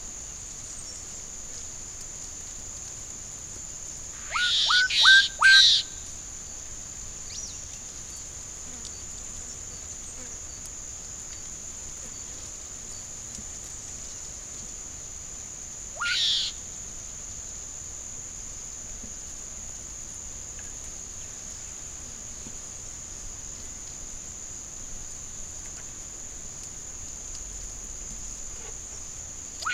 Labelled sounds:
Black-capped Donacobius (Donacobius atricapilla)
- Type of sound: song